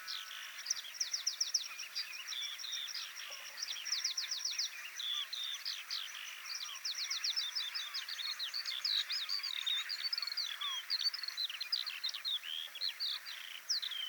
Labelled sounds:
Eurasian Skylark (Alauda arvensis)
- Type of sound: song